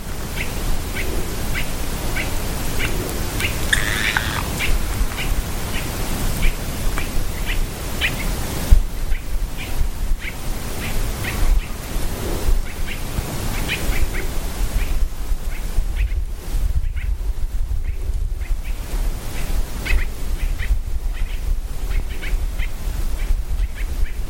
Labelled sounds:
Scarlet-throated Tanager (Compsothraupis loricata)
- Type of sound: call
- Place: Lençóis, Bahia, Brazil
- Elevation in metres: 600
- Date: 2012-05-15 11:39
- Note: Weird call by Pearly-vented Tody Tyrant in background